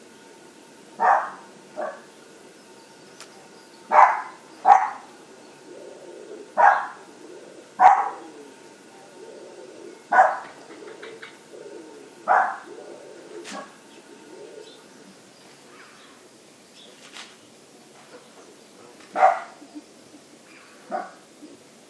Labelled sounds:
Red-billed Chough (Pyrrhocorax pyrrhocorax)
- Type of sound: flight call